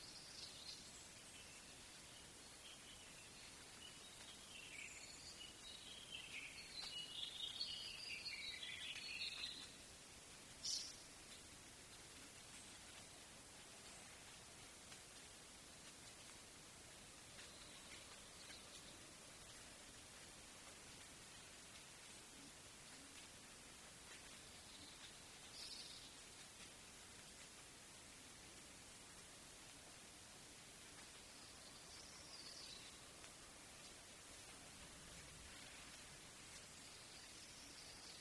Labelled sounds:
White-browed Shortwing (Brachypteryx montana)
- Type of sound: song